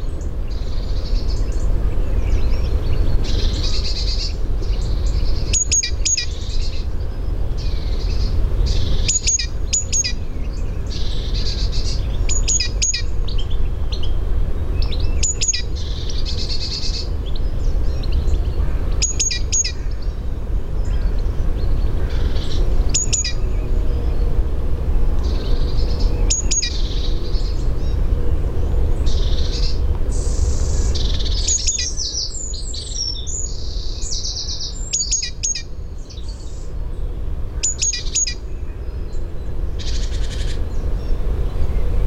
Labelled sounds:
Great Tit (Parus major)
- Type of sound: call